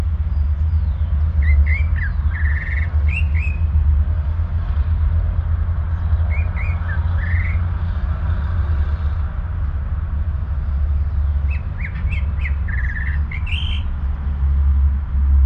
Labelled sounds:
Tropical Mockingbird (Mimus gilvus)
- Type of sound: song
- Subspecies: tolimensis
- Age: adult
- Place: Ecoparque Sabana, Colombia
- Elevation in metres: 2600
- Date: 2020-07-29 10:00